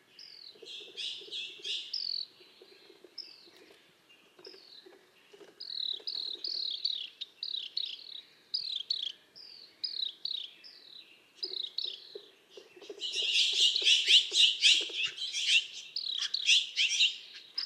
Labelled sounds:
Mexican Jay (Aphelocoma wollweberi)
- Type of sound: call